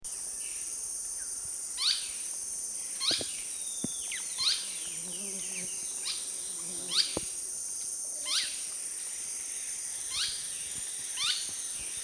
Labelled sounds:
Para Foliage-gleaner (Automolus paraensis)
- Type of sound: call
- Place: Cristalino Jungle Lodge, MT, Brazil
- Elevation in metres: 260
- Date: 2013-08-21 17:30